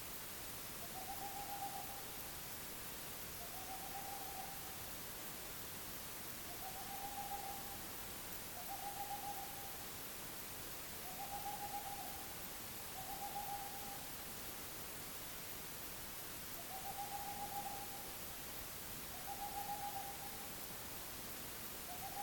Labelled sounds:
Boreal Owl (Aegolius funereus)
- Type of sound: song